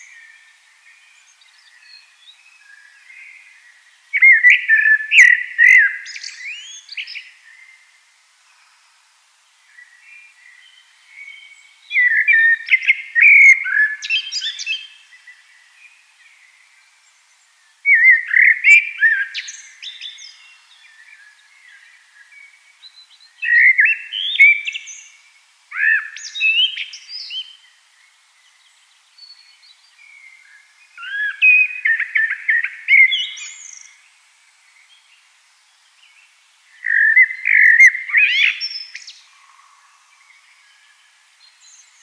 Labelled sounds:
Common Blackbird (Turdus merula)
- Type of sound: song